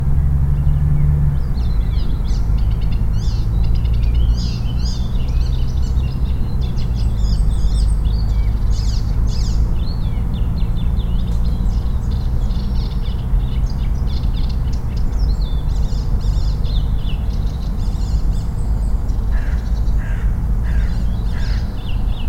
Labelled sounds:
Icterine Warbler (Hippolais icterina)
- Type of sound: song
- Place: Dziki Park Angielski na Gocławiu (near Warszawa), Warszawa, Mazowieckie, Poland
- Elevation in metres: 80
- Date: 2021-05-13 05:30